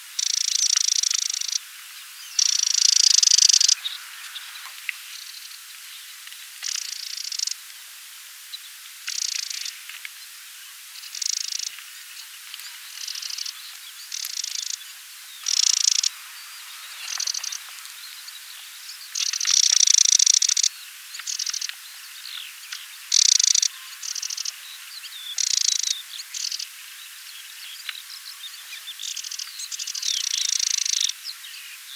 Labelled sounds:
Spectacled Warbler (Curruca conspicillata)
- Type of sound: call
- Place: Saintes-Maries-de-la-Mer, Bouches-du-Rhône, Provence-Alpes-Côte d'Azur, France
- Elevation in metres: 0
- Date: 2017-05-26 20:00